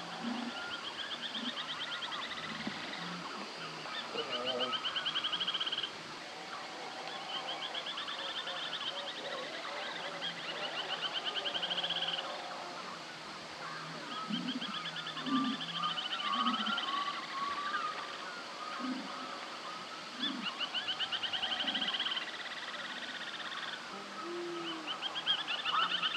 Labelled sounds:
Cinereous-breasted Spinetail (Synallaxis hypospodia)